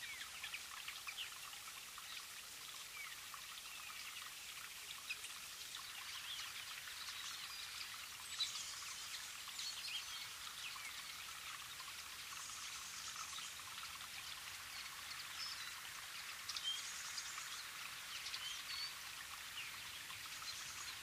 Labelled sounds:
Common Linnet (Linaria cannabina)